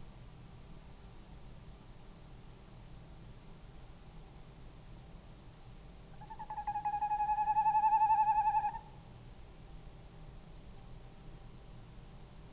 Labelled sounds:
Tawny Owl (Strix aluco)